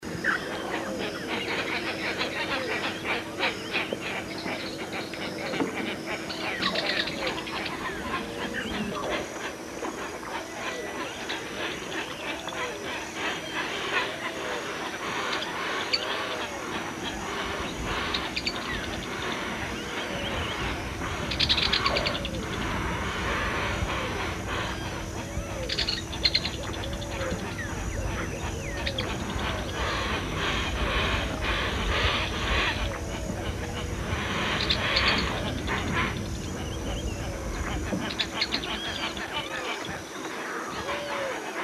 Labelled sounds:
Hoatzin (Opisthocomus hoazin)
- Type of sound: call, chorus
- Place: Barreira do Campo, Rio Araguaia, Santana do Araguaia, Pará, Brazil
- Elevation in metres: 160
- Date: 2004-04-28 7:36